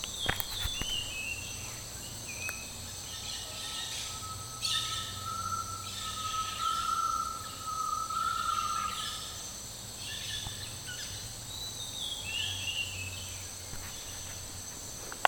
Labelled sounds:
Great Tinamou (Tinamus major)
- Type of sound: song
- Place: La Selva Biological Station, Costa Rica
- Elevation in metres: 50
- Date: 2018-03-14 06:30